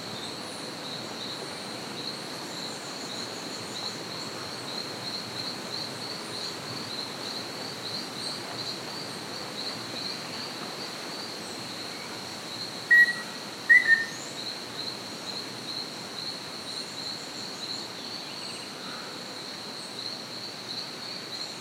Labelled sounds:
Black-faced Antthrush (Formicarius analis)
- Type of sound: song